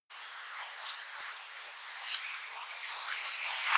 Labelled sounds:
Wallacean Cuckooshrike (Coracina personata)
- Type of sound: begging call
- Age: juvenile
- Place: Sumba - forest patch km 51, Indonesia
- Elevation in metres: 650
- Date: 2014-09-12 10:00